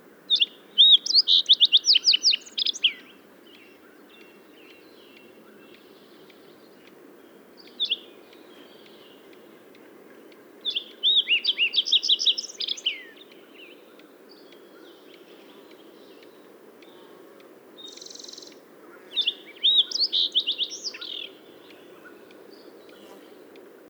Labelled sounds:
Thick-billed Fox Sparrow (Passerella megarhyncha)
- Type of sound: song